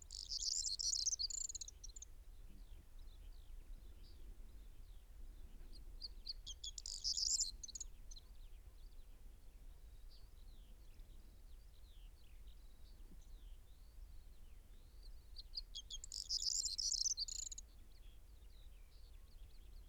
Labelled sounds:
Corn Bunting (Emberiza calandra)
- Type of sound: song